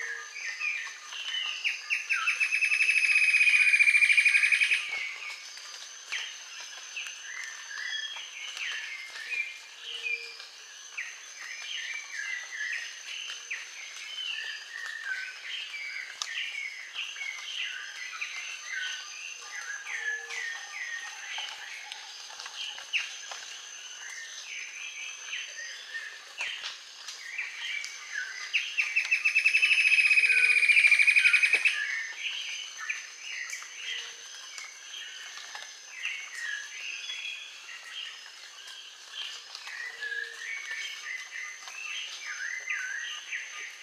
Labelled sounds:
Straight-billed Woodcreeper (Dendroplex picus)